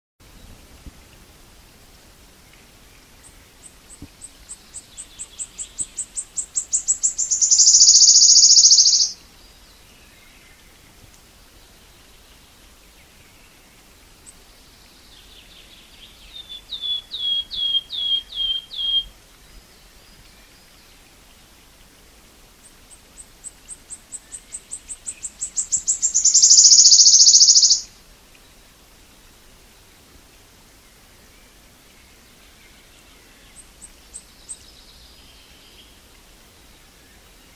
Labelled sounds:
Wood Warbler (Phylloscopus sibilatrix)
- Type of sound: call, song
- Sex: male
- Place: Borovata gora, Strelcha, Pazardzhik Province, Bulgaria
- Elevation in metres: 480
- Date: 2015-05-05 14:57
- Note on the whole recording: A male Wood Warbler singing in a narrow strip of broadleaved trees in a mixed forest